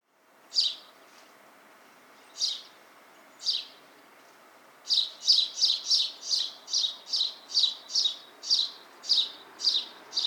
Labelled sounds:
House Sparrow (Passer domesticus)
- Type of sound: call
- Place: Cordes-sur-Ciel, Tarn, Occitanie, France
- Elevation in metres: 280
- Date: 2022-01-22 09:20
- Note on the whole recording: High-pass filtered. m10 + aom5024 esm